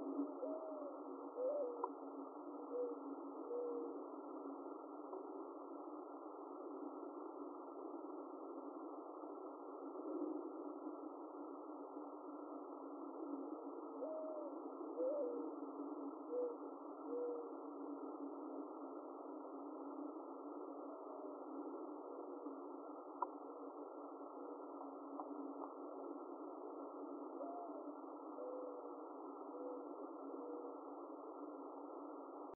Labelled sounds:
Mourning Dove (Zenaida macroura)
- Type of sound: song